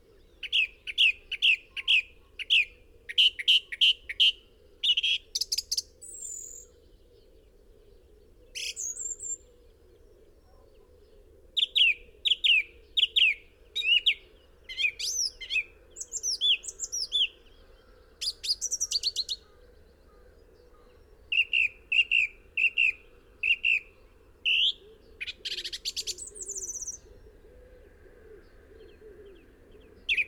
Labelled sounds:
Song Thrush (Turdus philomelos)
- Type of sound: song